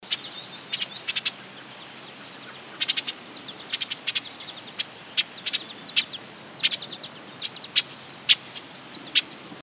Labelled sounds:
Orchard Oriole (Icterus spurius)
- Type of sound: call
- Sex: male
- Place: Gordon Road, Sugar Grove, Kane County, Illinois, United States
- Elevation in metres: 220
- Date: 2016-07-17 05:57
- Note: Same individual as male in XC327411